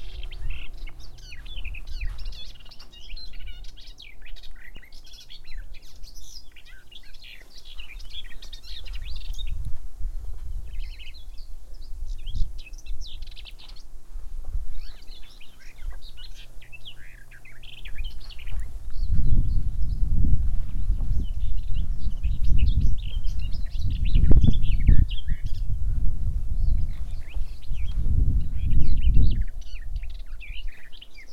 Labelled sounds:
Garden Warbler (Sylvia borin)
- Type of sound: song